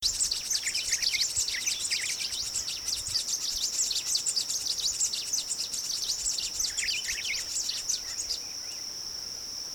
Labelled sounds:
Cinereous Warbling Finch (Microspingus cinereus)
- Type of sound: song
- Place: Belo Vale, Minas Gerais, Brazil
- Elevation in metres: 800
- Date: 2013-04-24 16:26